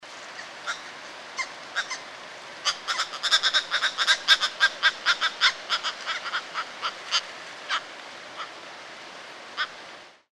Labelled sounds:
Green Wood Hoopoe (Phoeniculus purpureus)
- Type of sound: call
- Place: Tendaba, Kiang Central, Lower River, Gambia
- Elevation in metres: 30
- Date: 2018-06-21 16:30